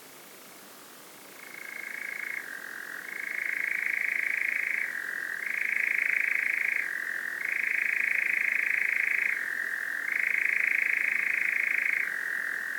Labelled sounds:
European Nightjar (Caprimulgus europaeus)
- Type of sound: song
- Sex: male
- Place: Byrums sandfält, Borgholm Municipality, Kalmar län, Sweden
- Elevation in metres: 10
- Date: 2019-06-26 00:15
- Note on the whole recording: HP-filtered at 200 Hz 12db/oct. Warm calm night